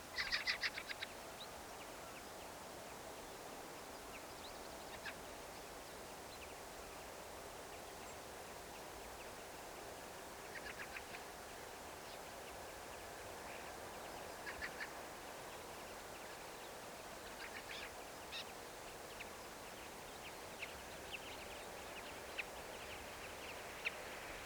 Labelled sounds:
Fieldfare (Turdus pilaris)
- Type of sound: flight call